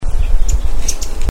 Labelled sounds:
Black Inca (Coeligena prunellei)
- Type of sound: call
- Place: Reserva Rogitama (Arcabuco), Colombia
- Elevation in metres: 2400
- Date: 2009-07-29 02:00